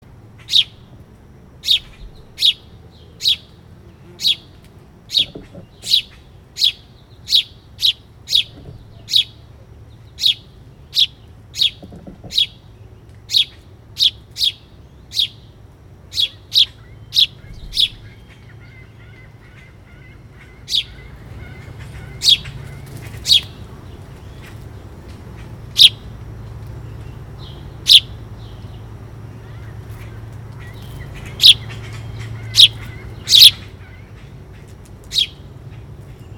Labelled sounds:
House Sparrow (Passer domesticus)
- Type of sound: call, song
- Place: Glen Cove, Nassau, New York, United States
- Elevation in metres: 0
- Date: 2015-07-14 13:00